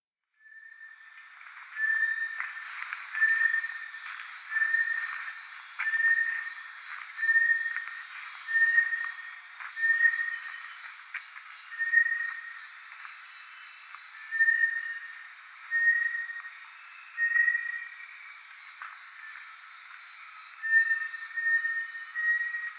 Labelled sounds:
Bartlett's Tinamou (Crypturellus bartletti)
- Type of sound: song
- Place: Pantiacolla Lodge, Madre de Dios, Peru
- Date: 2009-07-27 17:00
- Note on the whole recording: ID certainty 100%. (Archiv. tape 545 side A track 102 seq. A)